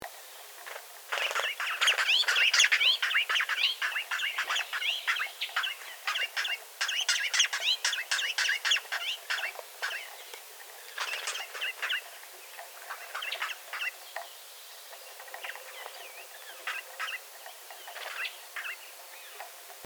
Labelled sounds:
Hepatic Tanager (Piranga hepatica)
- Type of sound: call
- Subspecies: hepatica
- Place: Barfoot Junction, Cochise Co., Arizona, United States
- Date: 2009-05-20 07:00